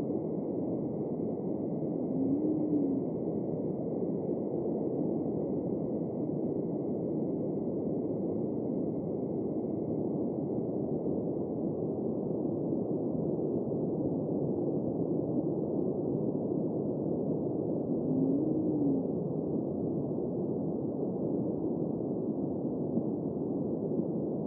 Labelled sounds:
Pacific Imperial Pigeon (Ducula pacifica)
- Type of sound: call